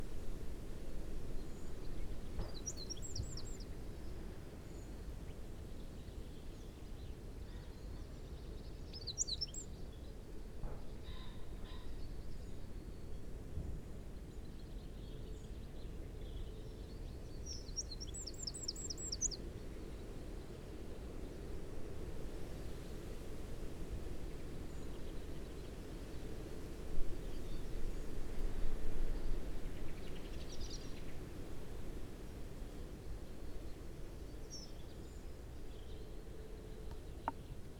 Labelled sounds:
Eurasian Wren (Troglodytes troglodytes)
- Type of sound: song
- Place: Ryedale District (near West Lutton), North Yorkshire, England, United Kingdom
- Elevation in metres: 90
- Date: 2017-03-14 06:23